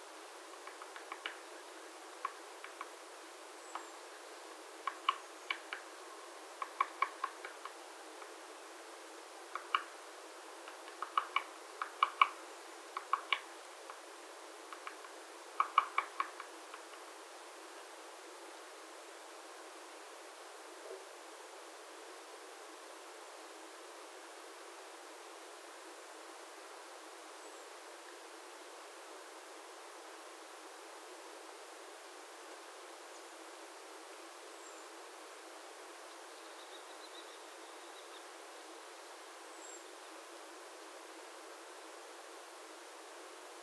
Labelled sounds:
Great Spotted Woodpecker (Dendrocopos major)